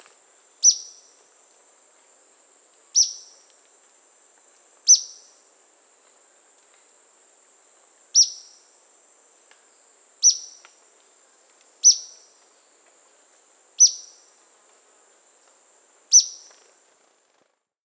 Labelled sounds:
Ornate Flycatcher (Myiotriccus ornatus)
- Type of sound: call
- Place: Reserva Natural La Isla Escondida, Orito, Putumayo, Colombia
- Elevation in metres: 850
- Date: 2020-12-01 07:30